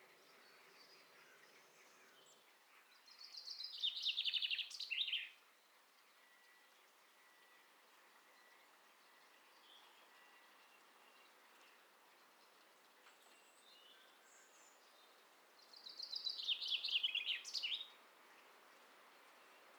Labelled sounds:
Common Chaffinch (Fringilla coelebs)
- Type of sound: song